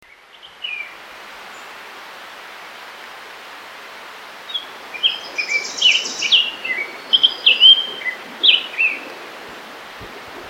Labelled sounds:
Black-headed Grosbeak (Pheucticus melanocephalus)
- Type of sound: song
- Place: Reehers Camp, Timber, Washington County, Oregon, United States
- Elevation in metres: 340
- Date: 2018-07-01 13:15